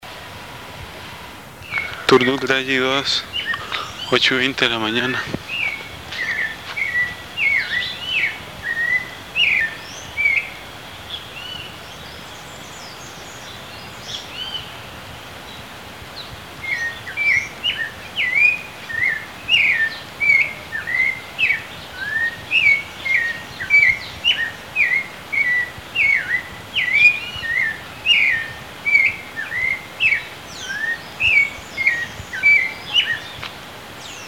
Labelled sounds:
Clay-colored Thrush (Turdus grayi)
- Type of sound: song
- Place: Cahuita, Limon, Costa Rica
- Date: 2006-04-14 8:20